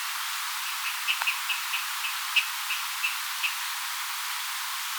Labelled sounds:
Water Rail (Rallus aquaticus)
- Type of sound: flight call
- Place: Amersfoort, Amersfoort, Utrecht, Netherlands
- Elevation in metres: 10
- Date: 2017-06-12 00:30